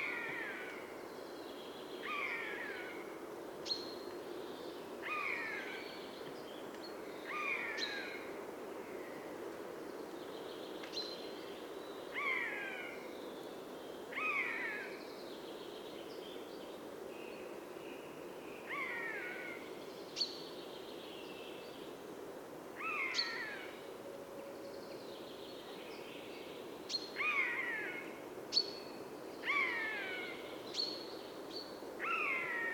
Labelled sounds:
Eurasian Jay (Garrulus glandarius)